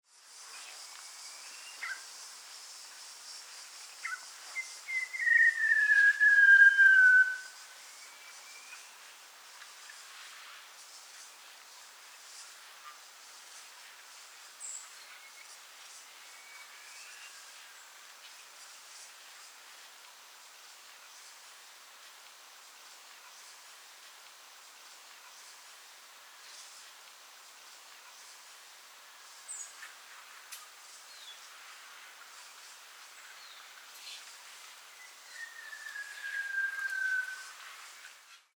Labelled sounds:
Red-tailed Bristlebill (Bleda syndactylus)
- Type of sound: song
- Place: Kirimia, Semuliki National Park, Bundibugyo, Western Region, Uganda
- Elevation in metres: 700
- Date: 2015-03-07 14:23
- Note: One member of a mixed-species flock foraging near the ground. Habitat: primary evergreen forest